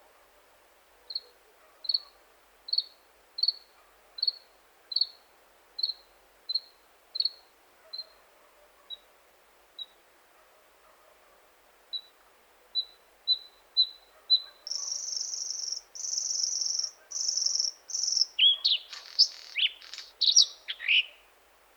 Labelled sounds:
Bluethroat (Luscinia svecica)
- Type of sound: song